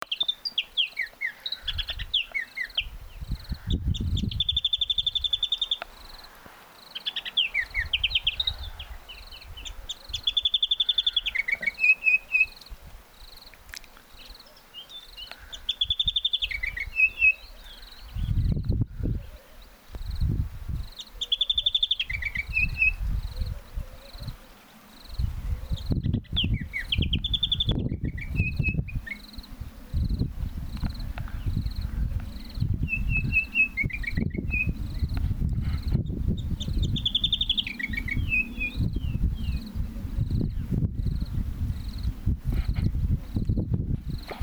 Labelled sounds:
Chestnut-vented Warbler (Curruca subcoerulea)
- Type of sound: call, imitation
- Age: adult
- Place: Armika along Vetriver, Wesselsbron, Free State, South Africa
- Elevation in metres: 1300
- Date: 2019-10-22 08:00